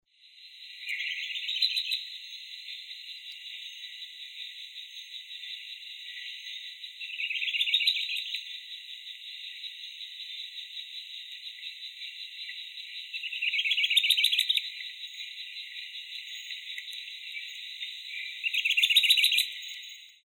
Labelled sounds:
Wedge-billed Woodcreeper (Glyphorynchus spirurus)
- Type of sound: song
- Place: Nicaragua Bartola, Nicaragua
- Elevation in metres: 0